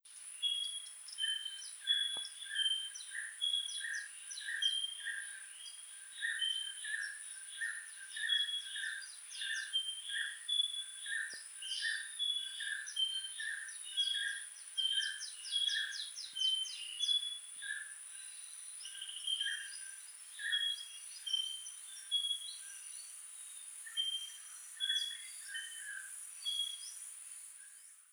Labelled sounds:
Olive Sunbird (Cyanomitra olivacea)
- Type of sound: call
- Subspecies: guineensis
- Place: Parc National de la Forêt du Banco, Abidjan, Ivory Coast
- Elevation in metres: 30
- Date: 2017-04-08 11:00